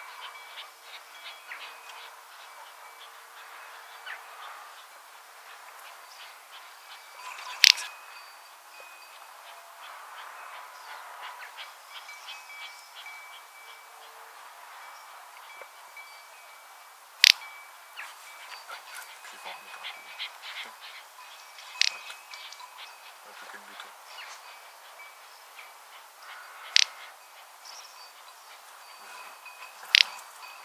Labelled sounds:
Little Bustard (Tetrax tetrax)
- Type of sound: song